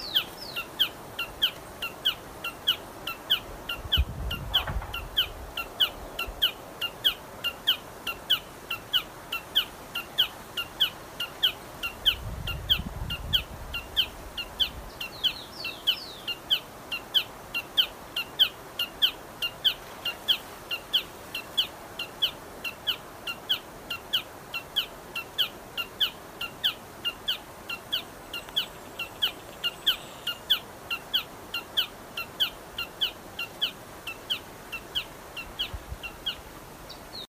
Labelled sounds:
Magellanic Tapaculo (Scytalopus magellanicus)
- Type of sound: song